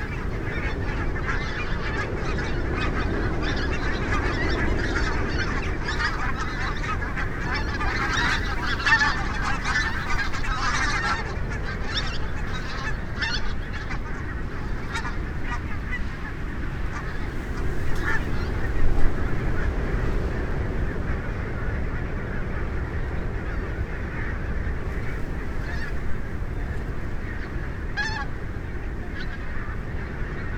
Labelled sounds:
Barnacle Goose (Branta leucopsis)